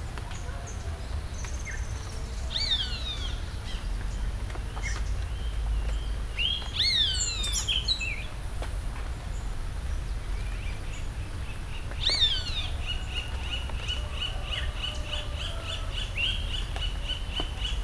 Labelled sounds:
Roadside Hawk (Rupornis magnirostris)
- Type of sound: song